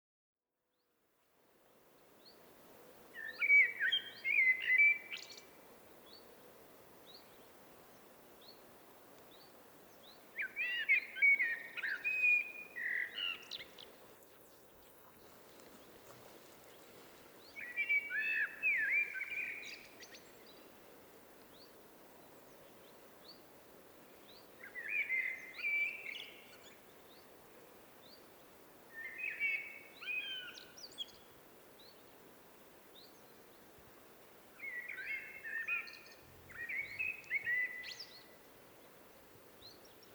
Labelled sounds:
Common Blackbird (Turdus merula)
- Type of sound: song
- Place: Stange, Hedmark, Norway
- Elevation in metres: 150
- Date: 2019-05-13 13:15